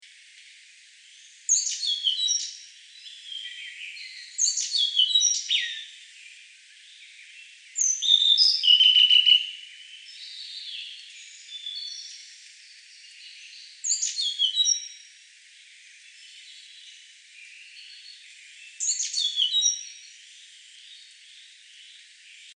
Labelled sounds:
White-tailed Flycatcher (Cyornis concretus)
- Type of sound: song
- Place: Cuc Phuong, Vietnam